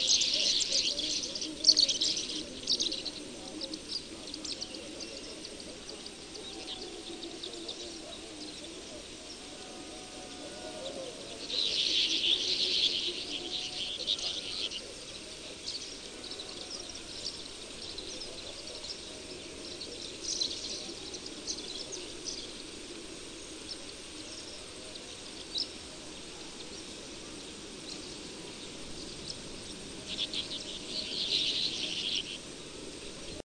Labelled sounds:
Preuss's Cliff Swallow (Petrochelidon preussi)
- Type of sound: call